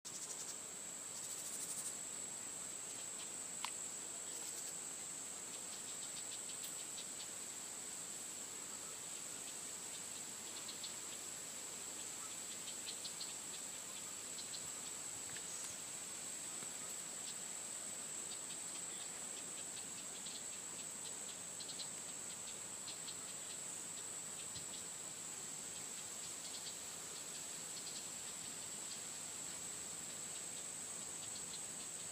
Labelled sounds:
House Wren (Troglodytes aedon)